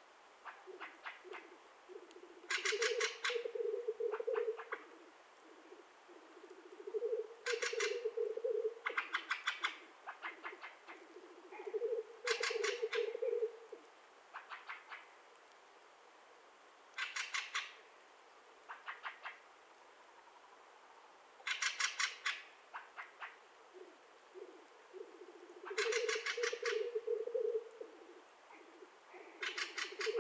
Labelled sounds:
Black Grouse (Lyrurus tetrix)